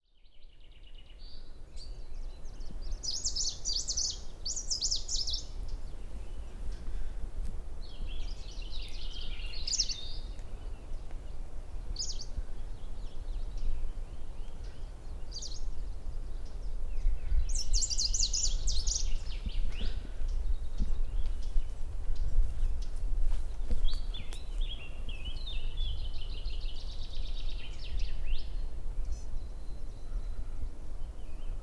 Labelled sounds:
Green Warbler (Phylloscopus nitidus)
- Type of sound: call, song
- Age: adult
- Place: Zemo Teleti Hills, Georgia
- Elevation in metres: 900
- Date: 2022-04-30 07:30
- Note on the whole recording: Song and some calls from bird on edge of open deciduous woodland with conifers nearby. Not clear if this bird is a migrant or local breeder. Also Common Chaffinch, Common Chiffchaff, whilst 'tak' call is most likely Eurasian Blackcap